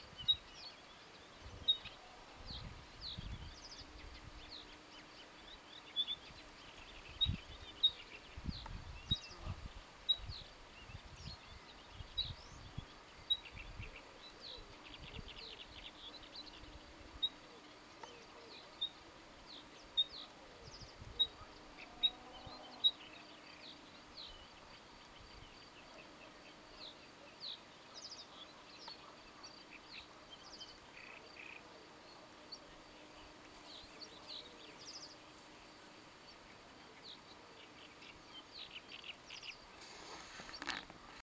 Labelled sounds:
Bluethroat (Luscinia svecica)